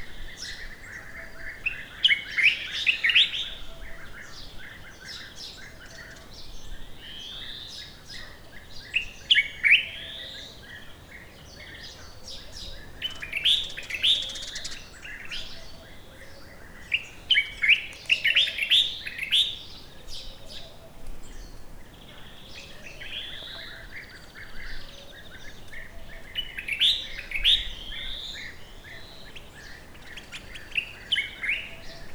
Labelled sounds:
Common Bulbul (Pycnonotus barbatus)
- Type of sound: song